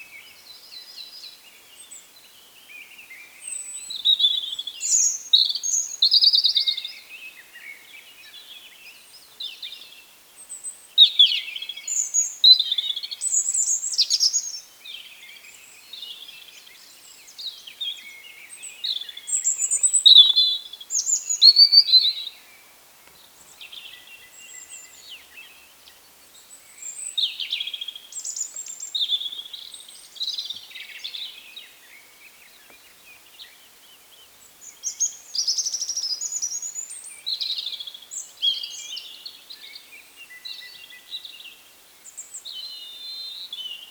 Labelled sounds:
European Robin (Erithacus rubecula)
- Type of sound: song